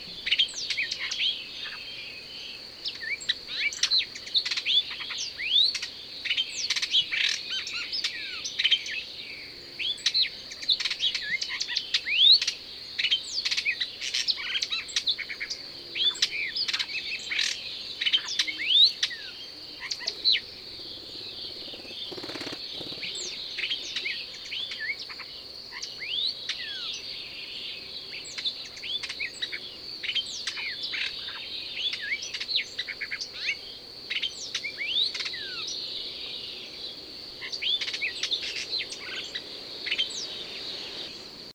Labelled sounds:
Hooded Oriole (Icterus cucullatus)
- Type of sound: dawn song